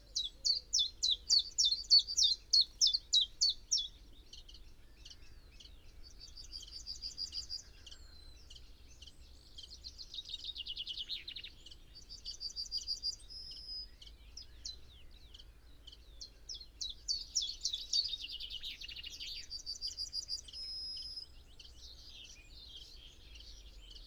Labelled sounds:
Common Chiffchaff (Phylloscopus collybita)